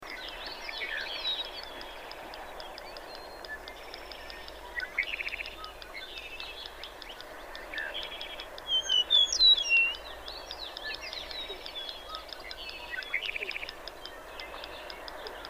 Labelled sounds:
Yellow Rail (Coturnicops noveboracensis)
- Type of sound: song
- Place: Delmarva Peninsula (near Chincoteague), Accomack County, Virginia, United States
- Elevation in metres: 0
- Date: 2021-05-07 06:10